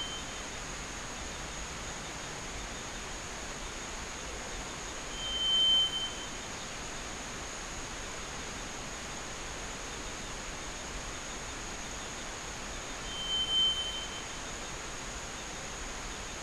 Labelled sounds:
Rufous-throated Solitaire (Myadestes genibarbis)
- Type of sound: song